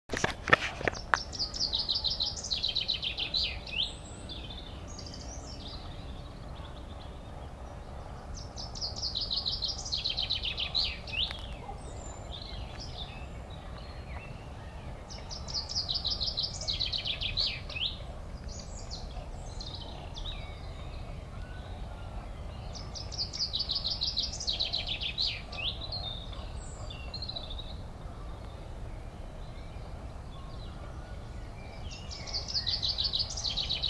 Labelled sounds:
Common Chaffinch (Fringilla coelebs)
- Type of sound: song
- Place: El Barcelonès (near Barcelona), Barcelona, Catalunya, Spain
- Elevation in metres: 300
- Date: 2016-06-03 10:30
- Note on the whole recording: Bird song comes from a closed part of the forest set away from the road